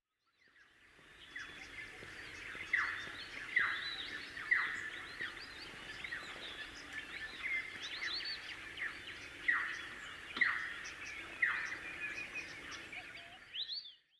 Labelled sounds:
White-eared Honeyeater (Nesoptilotis leucotis)
- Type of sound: call
- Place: Hillston, New South Wales, Australia
- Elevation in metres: 120
- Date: 2013-10-11 10:00